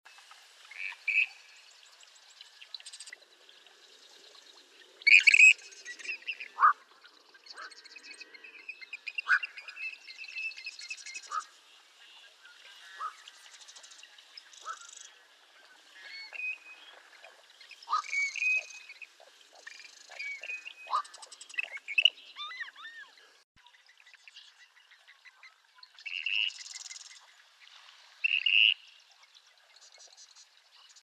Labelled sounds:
Western Grebe (Aechmophorus occidentalis)
- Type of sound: call
- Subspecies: occidentalis
- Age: adult
- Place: Bear River Migratory Bird Refuge, Box Elder County, UT, United States
- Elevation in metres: 1300
- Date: 2018-06-15 05:32
- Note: several intervals shortened; not sure about which species is calling from 0:07 to 0:12